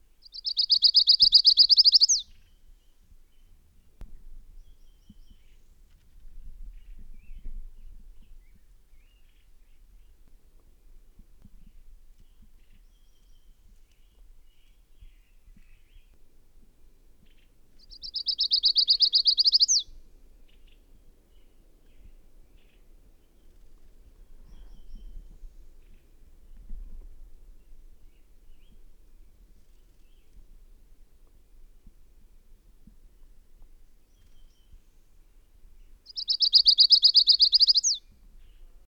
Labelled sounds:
Colima Warbler (Leiothlypis crissalis)
- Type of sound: song